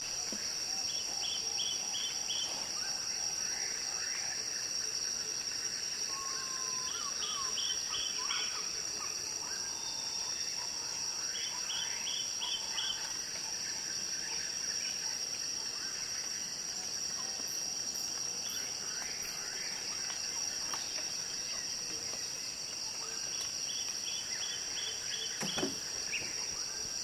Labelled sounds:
Sharpe's Apalis (Apalis sharpii)
- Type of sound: song
- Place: Kakum NP (walkway), Ghana
- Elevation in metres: 220
- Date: 2017-11-24 06:50